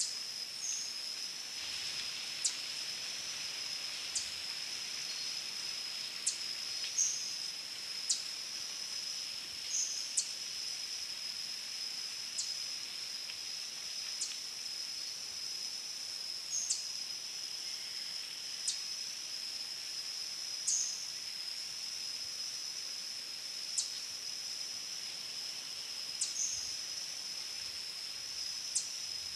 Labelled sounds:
Green Honeycreeper (Chlorophanes spiza)
- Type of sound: call